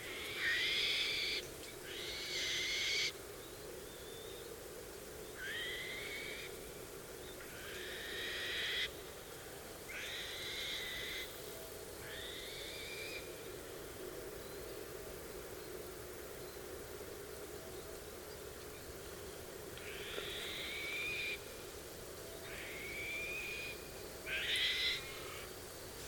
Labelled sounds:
Black-winged Kite (Elanus caeruleus)
- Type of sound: begging call
- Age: nestling
- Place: Saint-Savinien, Charente-Maritime, Nouvelle-Aquitaine, France
- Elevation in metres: 0
- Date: 2020-08-19 09:30
- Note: 4 jeunes à l'envol